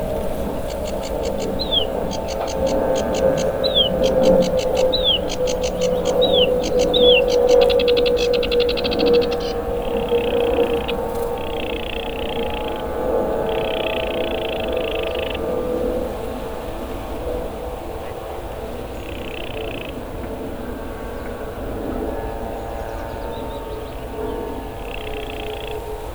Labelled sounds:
Sedge Warbler (Acrocephalus schoenobaenus)
- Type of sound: song